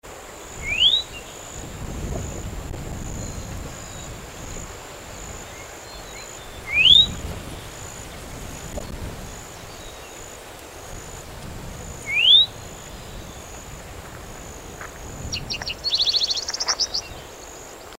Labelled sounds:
Eastern Towhee (Pipilo erythrophthalmus)
- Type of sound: call, song
- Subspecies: alleni
- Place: Babcock-Webb Wildlife Management Area, Punta Gorda, Florida, United States
- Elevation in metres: 20
- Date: 2013-04-07 17:30